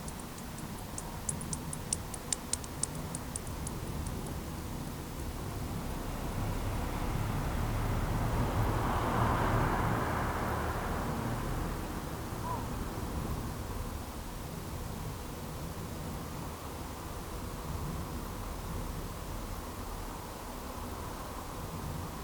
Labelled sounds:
Eurasian Bittern (Botaurus stellaris)
- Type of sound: nocturnal flight call